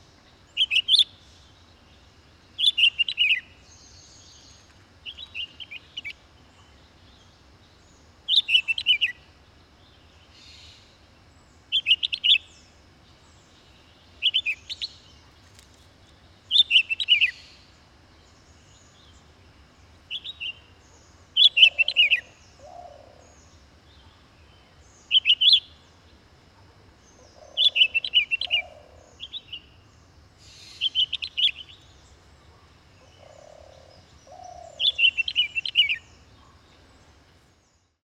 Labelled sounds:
Red-whiskered Bulbul (Pycnonotus jocosus)
- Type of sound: song